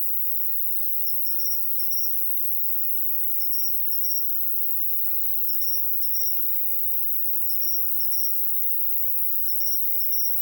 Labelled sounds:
Ruspolia lineosa
- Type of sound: calling song